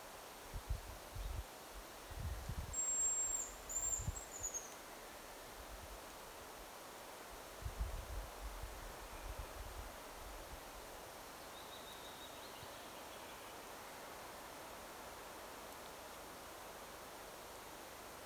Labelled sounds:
Hazel Grouse (Tetrastes bonasia)
- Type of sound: song